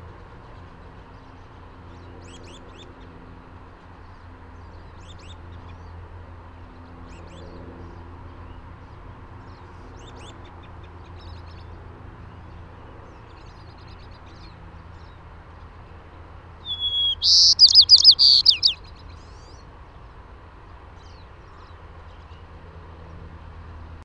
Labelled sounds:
White-crowned Sparrow (Zonotrichia leucophrys)